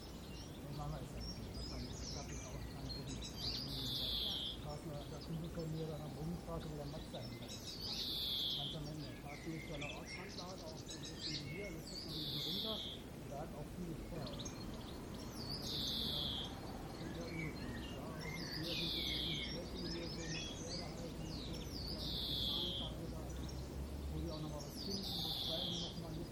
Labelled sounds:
European Greenfinch (Chloris chloris)
- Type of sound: song